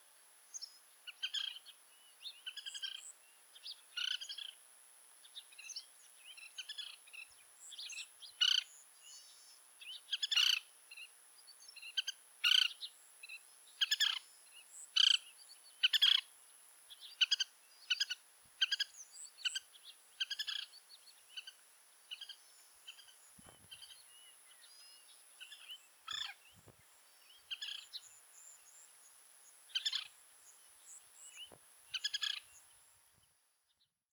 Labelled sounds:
Oriental Pratincole (Glareola maldivarum)
- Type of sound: call